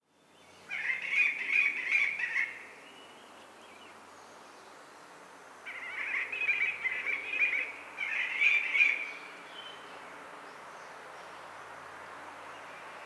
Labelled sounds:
Reunion Bulbul (Hypsipetes borbonicus)
- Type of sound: call, song
- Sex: female, male
- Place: Bébour, Saint-Benoît, France
- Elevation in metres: 1300
- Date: 2017-10-09 07:30